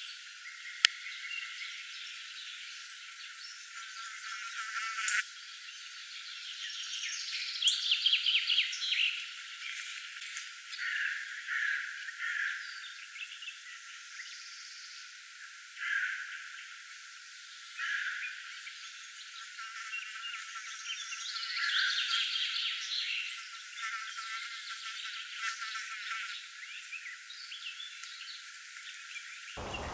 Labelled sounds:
European Robin (Erithacus rubecula)
- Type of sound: alarm call